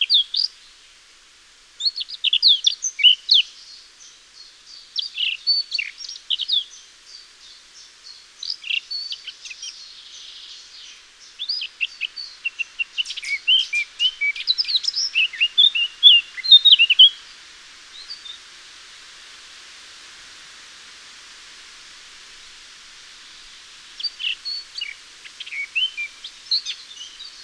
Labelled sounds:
Eurasian Blackcap (Sylvia atricapilla)